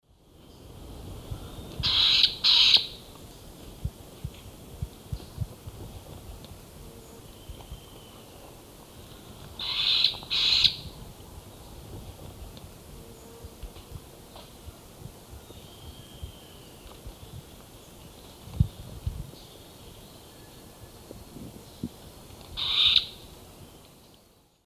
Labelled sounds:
Olive-backed Woodcreeper (Xiphorhynchus triangularis)
- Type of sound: alarm call
- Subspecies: triangularis
- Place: Morona-Santiago: w-slope Cord. de Cutucú, Ecuador
- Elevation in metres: 1505
- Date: 2002-08-19 08:25
- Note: Moore et al. 2013: Bird Sounds of Ecuador DVD Pair Unfiltered version on XC276664